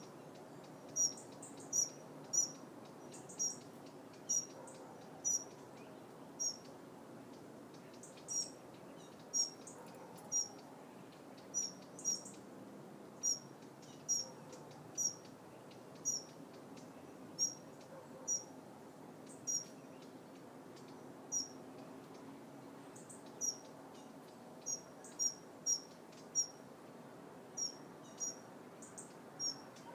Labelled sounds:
Dunnock (Prunella modularis)
- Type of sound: call